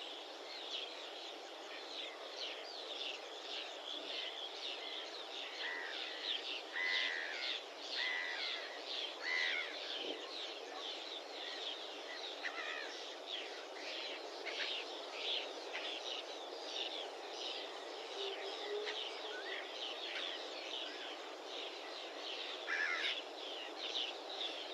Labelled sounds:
Whiskered Tern (Chlidonias hybrida)